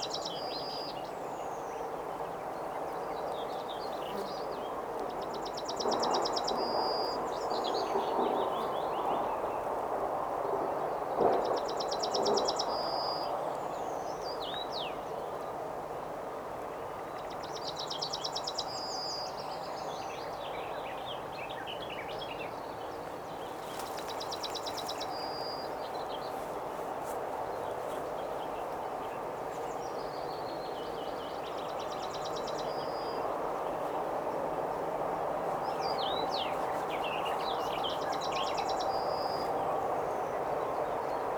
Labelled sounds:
Yellowhammer (Emberiza citrinella)
- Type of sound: song